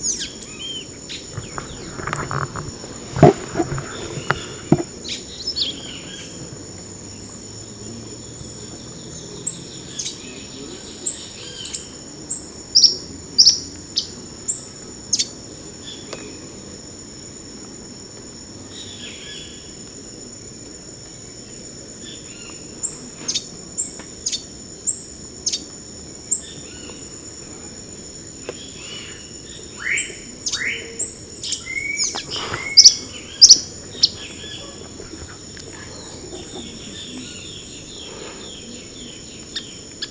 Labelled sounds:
Scaly-breasted Hummingbird (Phaeochroa cuvierii)
- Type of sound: song